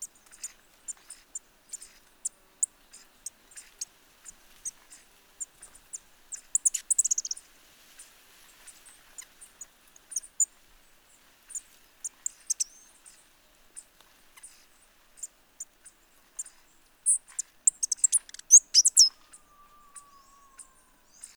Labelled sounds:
White-browed Hemispingus (Kleinothraupis auricularis)
- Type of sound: song